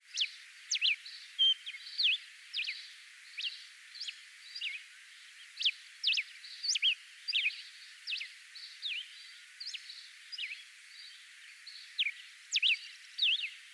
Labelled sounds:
Diuca Finch (Diuca diuca)
- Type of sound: song
- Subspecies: diuca
- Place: Termas del Flaco, Colchagua, VI Región, Chile
- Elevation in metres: 2400
- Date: 2017-01-15 07:00
- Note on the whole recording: Austral thrush sang a repeated note